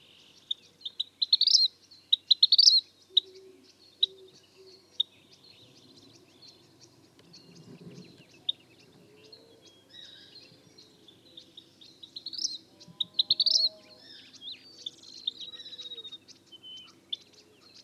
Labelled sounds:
Vermilion Flycatcher (Pyrocephalus obscurus)
- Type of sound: dawn song